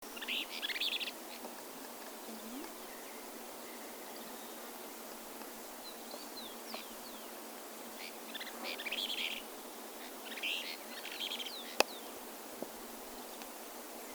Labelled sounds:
Plain-crested Elaenia (Elaenia cristata)
- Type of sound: call
- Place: Alagoinhas, Bahia, Brazil
- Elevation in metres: 150
- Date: 2014-03-22 06:00